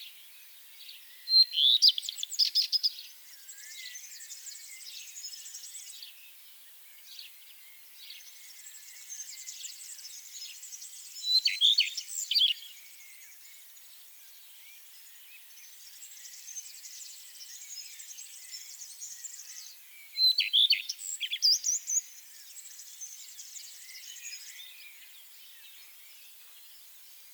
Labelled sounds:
Common Redstart (Phoenicurus phoenicurus)
- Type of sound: song